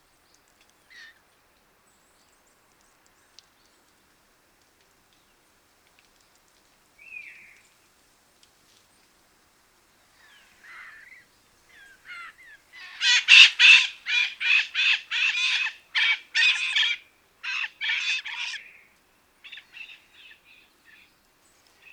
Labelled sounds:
Golden-plumed Parakeet (Leptosittaca branickii)
- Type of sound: call